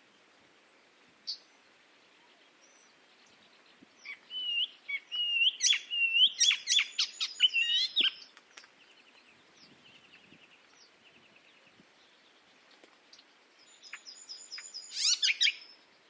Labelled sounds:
Icterine Warbler (Hippolais icterina)
- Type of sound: song